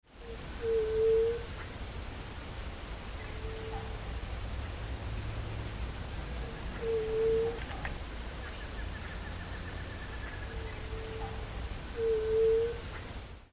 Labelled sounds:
White-tipped Dove (Leptotila verreauxi)
- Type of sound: Song
- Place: Lamanai Outpost Lodge, Belize
- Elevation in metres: 20
- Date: 2011-03-27